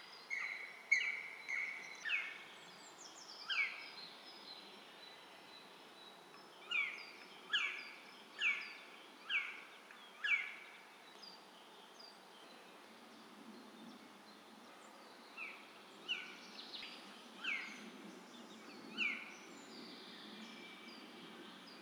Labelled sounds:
Black Woodpecker (Dryocopus martius)
- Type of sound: song